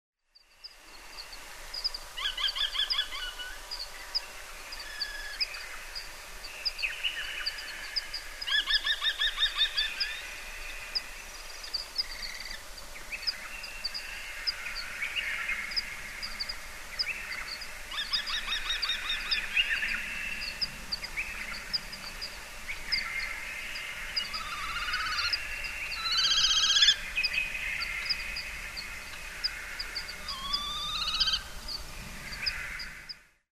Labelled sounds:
Common Kestrel (Falco tinnunculus)
- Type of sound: call
- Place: Birkat Al Mouz, Ad Dakhiliyah ‍Governorate, Oman
- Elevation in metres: 700
- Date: 2023-01-31 06:00